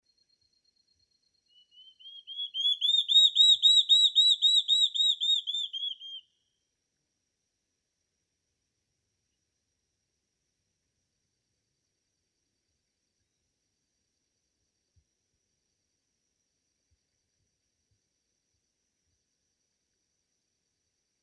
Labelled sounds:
Large-tailed Antshrike (Mackenziaena leachii)
- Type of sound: song
- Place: Paranapiacaba, Santo André, São Paulo State, Brazil
- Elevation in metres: 850
- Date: 2018-06-23 10:00